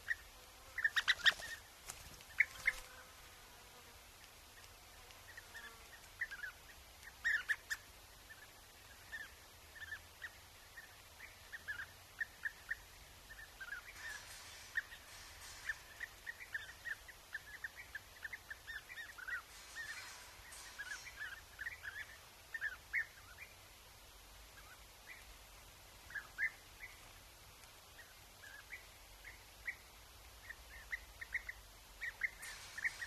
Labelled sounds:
European Bee-eater (Merops apiaster)